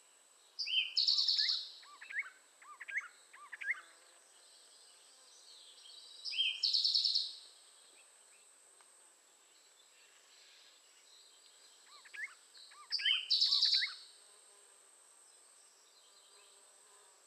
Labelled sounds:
Spotted Towhee (Pipilo maculatus)
- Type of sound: song